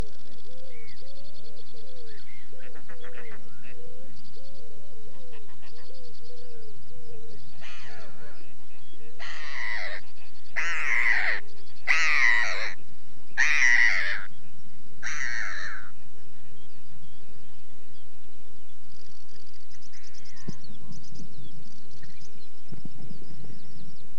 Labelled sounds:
Black-headed Gull (Chroicocephalus ridibundus)
- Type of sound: flight call
- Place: Tacumshane, Wexford, County Wexford, Ireland
- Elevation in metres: 0
- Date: 2022-04-29 07:30